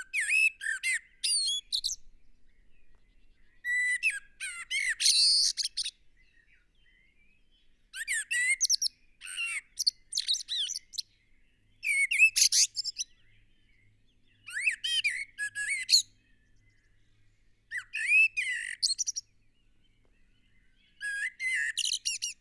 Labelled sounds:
Common Blackbird (Turdus merula)
- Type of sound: song